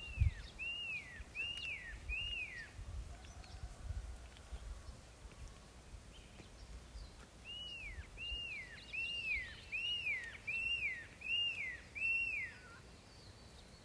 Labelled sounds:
Chinese Babax (Pterorhinus lanceolatus)
- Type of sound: song